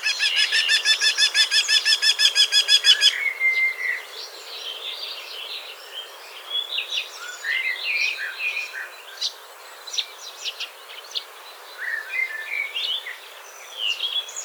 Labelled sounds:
Eurasian Wryneck (Jynx torquilla)
- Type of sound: song